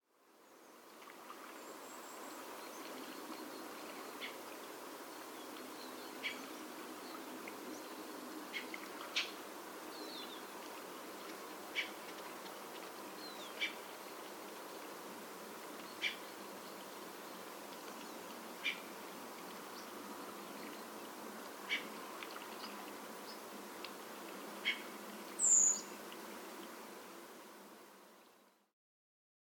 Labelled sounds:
Eurasian Three-toed Woodpecker (Picoides tridactylus)
- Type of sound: call
- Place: Robertsfors Ö, Robertsfors Municipality, Västerbottens län, Sweden
- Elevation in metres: 0
- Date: 2021-09-29 07:00